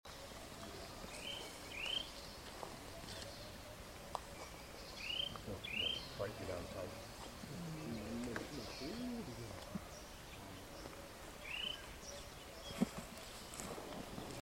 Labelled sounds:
Burmese Nuthatch (Sitta neglecta)
- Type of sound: call
- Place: Tmat Boey, Preah Vihear Province, Cambodia
- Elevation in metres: 70
- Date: 2015-02-16 08:00
- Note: Two birds calling as they foraged actively in the dry dipterocarp forest, the trill is the nuthatch